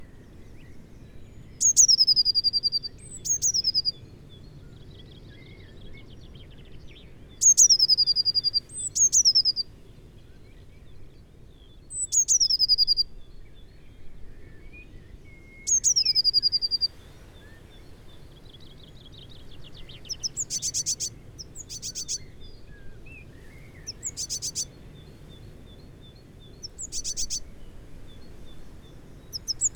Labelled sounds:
Eurasian Blue Tit (Cyanistes caeruleus)
- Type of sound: song
- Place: Ryedale District (near Helperthorpe), North Yorkshire, England, United Kingdom
- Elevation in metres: 80
- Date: 2015-05-06 04:55